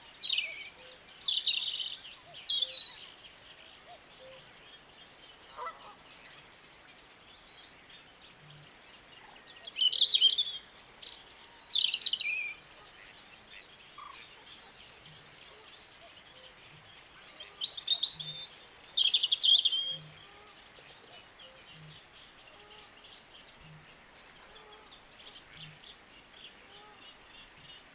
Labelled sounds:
European Robin (Erithacus rubecula)
- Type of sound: song